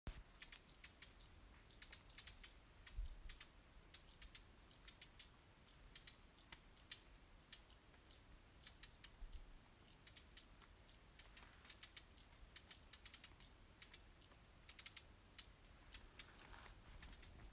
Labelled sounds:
Bar-winged Wood Wren (Henicorhina leucoptera)
- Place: Los Encuentros, Yantzaza, Provincia de Zamora Chinchipe, Ecuador
- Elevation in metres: 1550
- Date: 2021-02-16 07:00